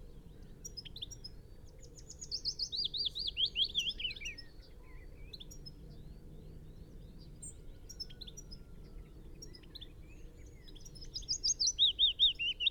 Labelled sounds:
Willow Warbler (Phylloscopus trochilus)
- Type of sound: song